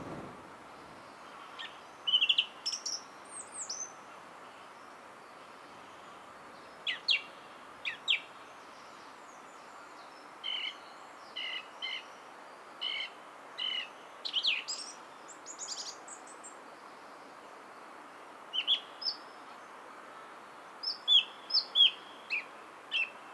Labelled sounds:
Song Thrush (Turdus philomelos)
- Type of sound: song
- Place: IJsselstein, IJsselstein, Utrecht, Netherlands
- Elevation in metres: 0
- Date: 2020-02-15 07:30